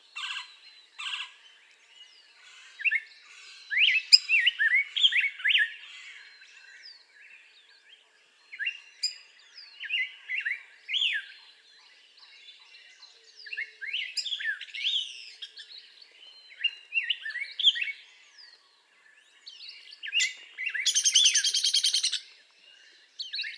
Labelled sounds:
Thick-billed Kingbird (Tyrannus crassirostris)
- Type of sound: call